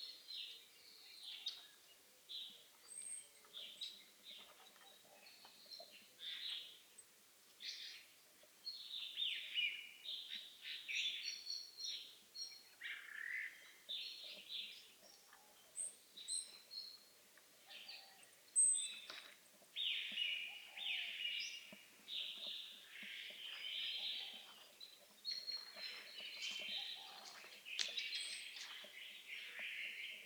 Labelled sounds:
Goldcrest (Regulus regulus)
- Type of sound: call